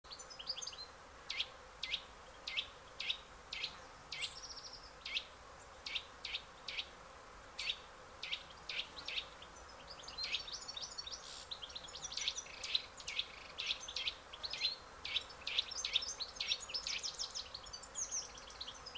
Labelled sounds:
Eurasian Nuthatch (Sitta europaea)
- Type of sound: call
- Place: Parque Periurbano Los Villares, Córdoba, Andalucía, Spain
- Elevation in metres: 500
- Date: 2017-06-10
- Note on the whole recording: Grabado en bosque mediterráneo mixto de quercíneas y pinos con algunas zonas bastante umbrías